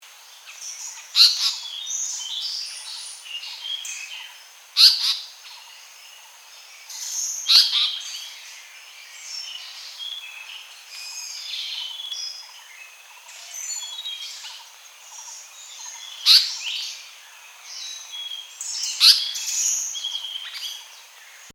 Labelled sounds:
Blyth's Paradise Flycatcher (Terpsiphone affinis)
- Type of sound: call
- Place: Cuc Phuong, Vietnam